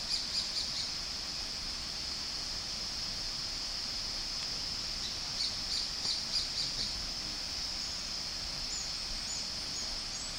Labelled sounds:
Uniform Treehunter (Thripadectes ignobilis)
- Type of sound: song